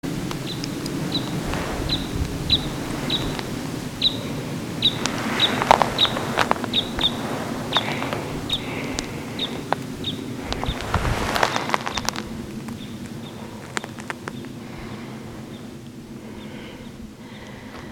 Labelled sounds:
Red Crossbill (Loxia curvirostra)
- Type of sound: call
- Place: Zvenigovskiy rayon, Respublika Mariy El, Russian Federation
- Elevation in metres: 80
- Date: 2015-03-14 08:00